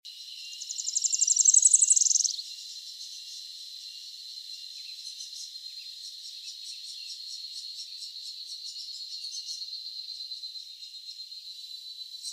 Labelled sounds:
Tropical Parula (Setophaga pitiayumi)
- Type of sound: song
- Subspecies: pitiayumi
- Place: Refugio Volcanes, Samaipata, Florida, Santa Cruz Department, Bolivia
- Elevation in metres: 1100
- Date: 2021-11-24 11:22